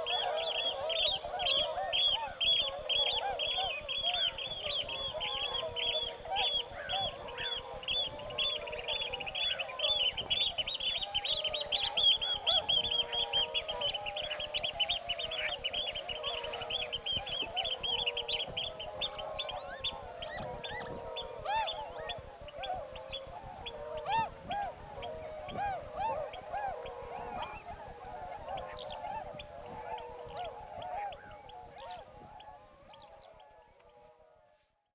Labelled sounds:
Eurasian Oystercatcher (Haematopus ostralegus)
- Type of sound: display flight